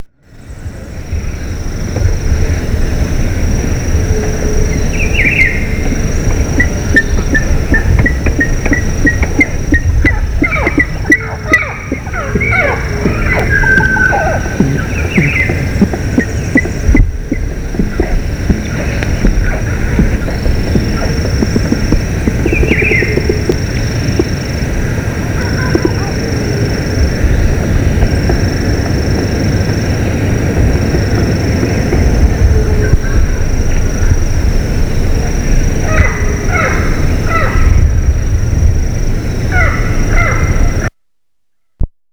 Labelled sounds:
Paint-billed Crake (Neocrex erythrops)
- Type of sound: alarm call, call
- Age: adult
- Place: Parque Nacional Chaco, Sargento Cabral Department, Chaco Province, Argentina
- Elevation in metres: 80
- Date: 2010-01-13 08:30
- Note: Individuo conestando a playback en bosque de quebrachos (ralera) con suelos inundados